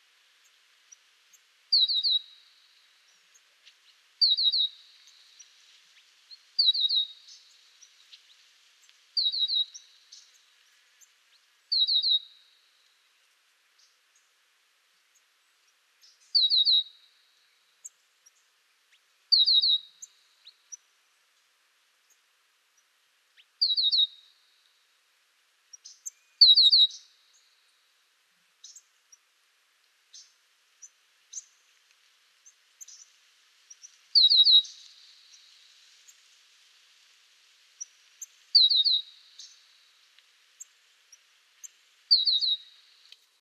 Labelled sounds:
West Mexican Euphonia (Euphonia godmani)
- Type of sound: call